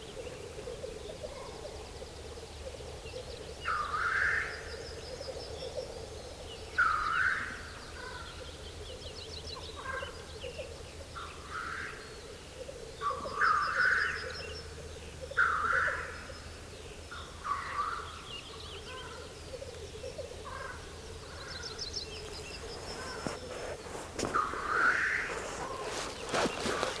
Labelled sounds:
Black Grouse (Lyrurus tetrix)
- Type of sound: song